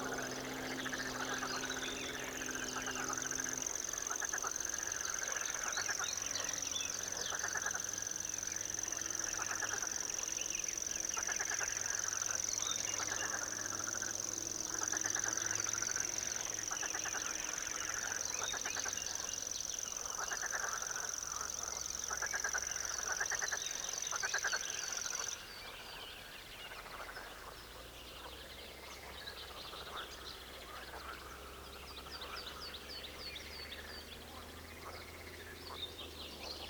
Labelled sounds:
Common Grasshopper Warbler (Locustella naevia)
- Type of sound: song